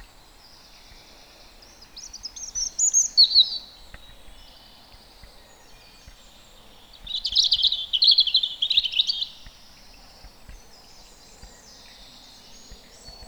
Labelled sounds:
European Robin (Erithacus rubecula)
- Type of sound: song